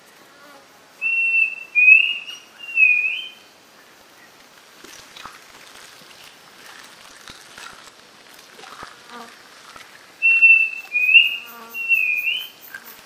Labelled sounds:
Brown-winged Schiffornis (Schiffornis turdina)
- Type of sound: song
- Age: adult
- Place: Reserva Natural da Vale - Linhares, Espirito Santo, Brazil
- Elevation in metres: 70
- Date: 2019-10-18 7:18